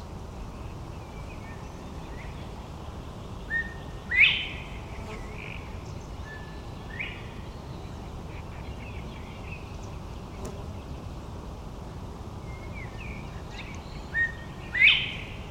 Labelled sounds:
Northern Bobwhite (Colinus virginianus)
- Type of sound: song